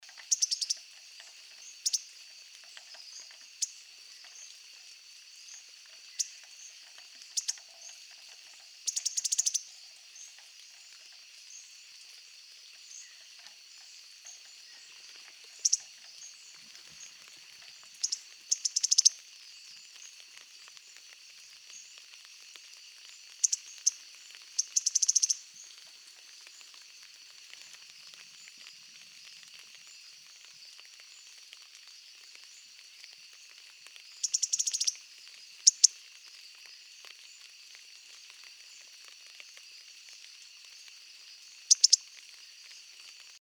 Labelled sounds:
Southern Hyliota (Hyliota australis)
- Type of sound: call
- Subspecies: inornata
- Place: Mutinondo Wilderness, Northern Province, Zambia
- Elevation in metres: 1500
- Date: 2021-12-20